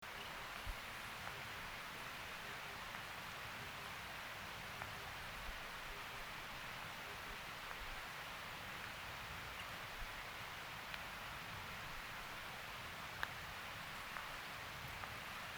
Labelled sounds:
Copper Pheasant (Syrmaticus soemmerringii)
- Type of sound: song
- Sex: male
- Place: Hita, Oita, Japan
- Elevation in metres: 750
- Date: 2024-04-14 14:30
- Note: Original file of XC896111 recording